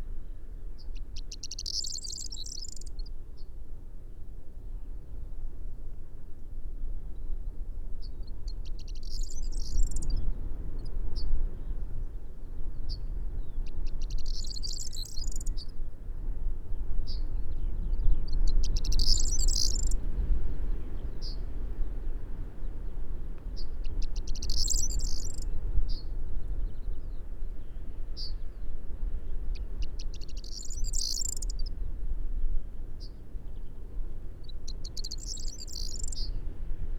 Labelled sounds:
Corn Bunting (Emberiza calandra)
- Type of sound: song